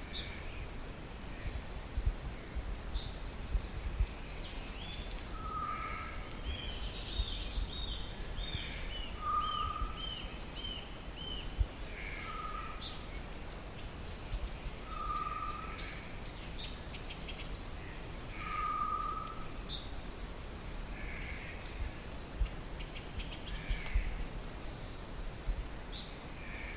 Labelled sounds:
Solitary Tinamou (Tinamus solitarius)
- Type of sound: song